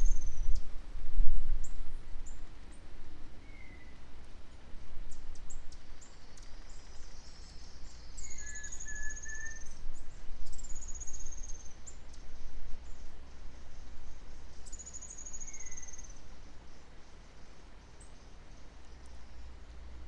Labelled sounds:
Rufous-faced Antpitta (Grallaria erythrotis)
- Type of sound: song